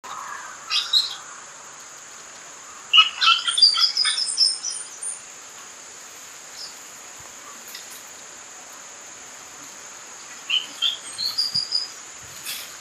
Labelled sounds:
Giant Cowbird (Molothrus oryzivorus)
- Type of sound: song
- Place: Araguapaz, Goiás, Alagado na GO 251, próximo ao rio do Peixe, Brazil
- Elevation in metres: 260
- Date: 2018-05-20 14:15